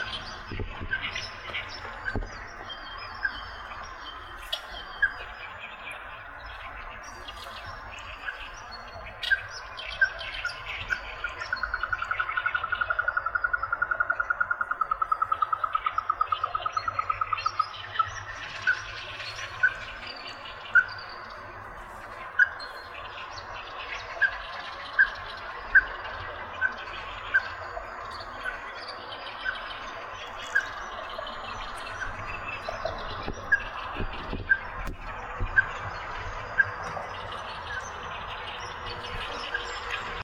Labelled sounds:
Ruddy-breasted Crake (Zapornia fusca)